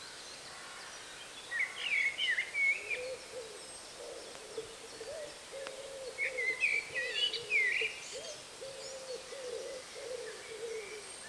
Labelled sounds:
Common Blackbird (Turdus merula)
- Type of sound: song